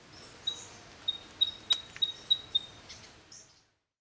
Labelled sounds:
Eastern Spinebill (Acanthorhynchus tenuirostris)
- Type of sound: call
- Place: Barren Grounds, New South Wales, Australia
- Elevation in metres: 600
- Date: 2012-09-12 08:30